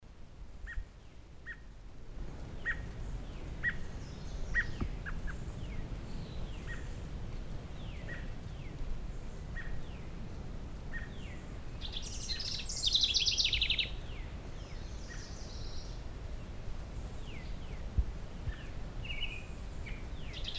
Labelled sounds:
House Wren (Troglodytes aedon)
- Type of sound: song
- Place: Watts Flats Wildlife Management Area, New York (near Ashville), Chautauqua County, New York, United States
- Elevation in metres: 440
- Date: 2017-06-24 09:00
- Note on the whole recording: When the file opens you hear an American Robing calling for a few seconds prior to the House Wren. The bird was along the trail in a tree it was sharing with an American Robin